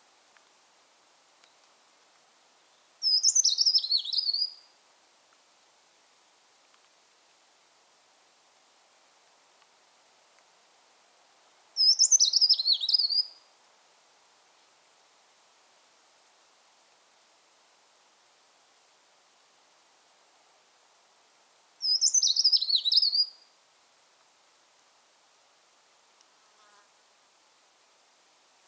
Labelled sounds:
Scaly-breasted Cupwing (Pnoepyga albiventer)
- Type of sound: song